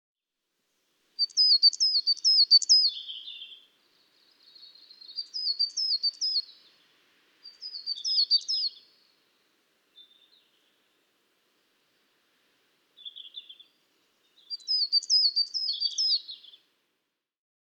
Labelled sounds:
Coal Tit (Periparus ater)
- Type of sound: song
- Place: Mount Fuji north side, Japan
- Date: 2015-05-19 17:00